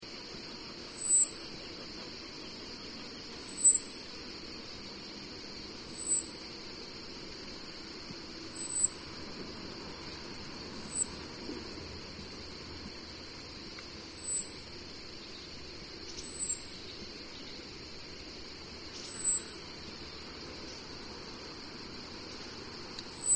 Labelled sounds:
European Robin (Erithacus rubecula)
- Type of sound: alarm call
- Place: Torrent de Masquefa, Spain
- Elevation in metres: 180
- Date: 2016-07-09 10:00